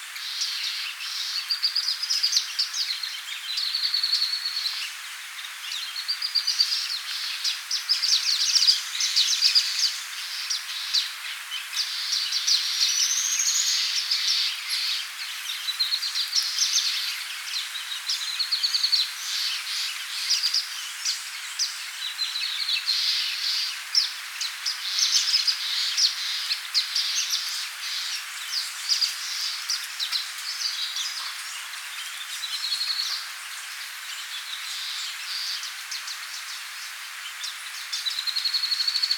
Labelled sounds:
Dot-winged Antwren (Microrhopias quixensis)
- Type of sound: call
- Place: Plantation Trail, Panama
- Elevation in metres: 200
- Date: 2018-12-26 11:51
- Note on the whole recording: A group of five (or more?) Dot-winged Antwrens calling, at least two males, at least one female. The birds were very agitated - not sure if a mob, intra-specific conflict, or something else I don't know about. Both the males and females were raising their backs (mantle?) to show a white flash that was otherwise not visible